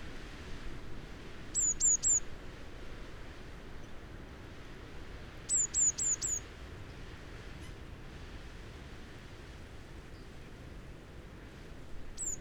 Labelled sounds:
Eurasian Blue Tit (Cyanistes caeruleus)
- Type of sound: call